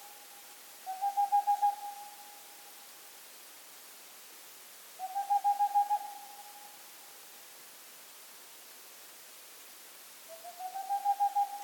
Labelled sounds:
Boreal Owl (Aegolius funereus)
- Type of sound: song